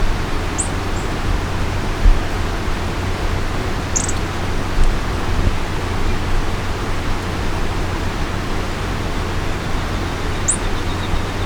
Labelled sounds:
Kalinowski's Chat-Tyrant (Silvicultrix spodionota)
- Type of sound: song
- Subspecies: boliviana
- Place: Muñamachay, La Paz, BO, Bolivia
- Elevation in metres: 3450
- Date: 2006-10-02 12:04
- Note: track T1149. Habitat: Cloudforest (edge). Weather: Cold, overcast. Perch height: ?m. Distance to observer: ?m. Id-ed by: Sight. Sex of main vocalizer: ?. Number vocalizing: 1